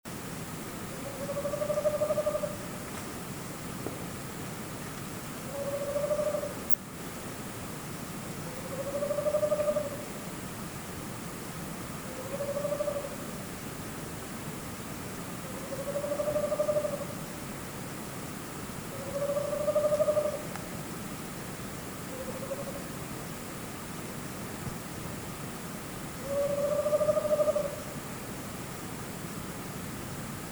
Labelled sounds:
Tawny Owl (Strix aluco)
- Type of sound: fêmea?, vaias
- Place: Tresminas, Vila Pouca de Aguiar, Vila Real, Portugal
- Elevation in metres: 600
- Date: 2015-10-23 20:00